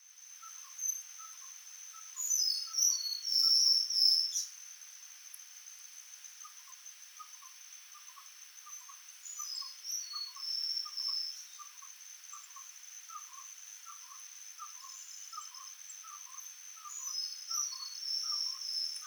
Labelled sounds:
White-gorgeted Flycatcher (Anthipes monileger)
- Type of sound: song
- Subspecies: leucops
- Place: Tad Fane, Paksong KM38, Champasak, Laos
- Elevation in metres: 950
- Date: 2022-01-31 17:45
- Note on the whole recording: Singing at dusk